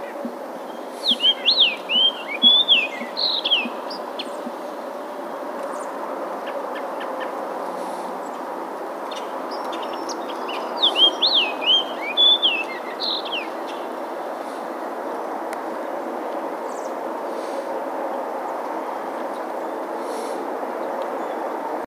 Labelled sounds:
Red Fox Sparrow (Passerella iliaca)